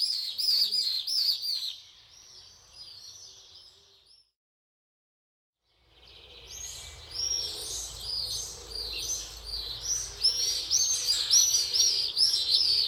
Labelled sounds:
Pallid Swift (Apus pallidus)